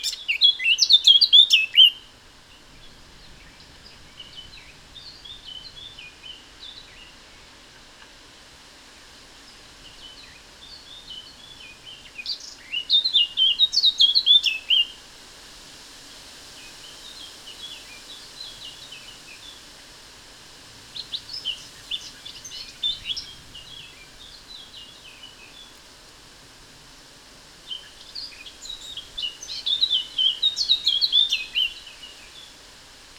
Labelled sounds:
Eurasian Blackcap (Sylvia atricapilla)